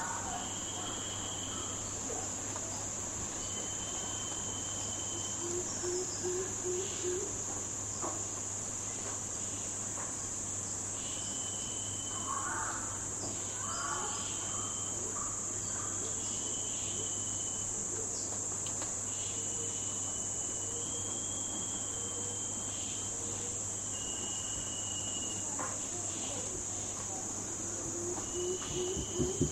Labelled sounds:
Southern Cassowary (Casuarius casuarius)
- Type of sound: alarm call